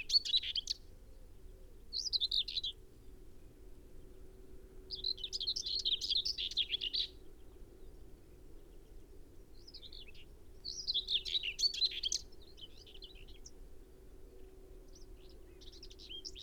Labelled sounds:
Common Whitethroat (Curruca communis)
- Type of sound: song